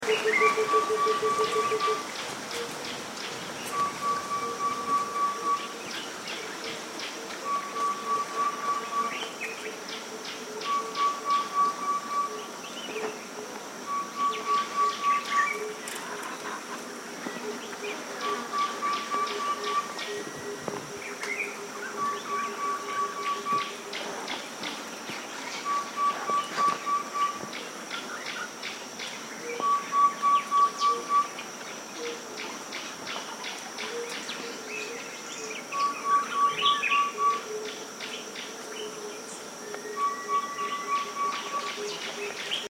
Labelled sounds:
White-spotted Flufftail (Sarothrura pulchra)
- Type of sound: song
- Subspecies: centralis
- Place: Kibale Forest National Park, Bunyoro, Uganda
- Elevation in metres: 1300
- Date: 2014-01-29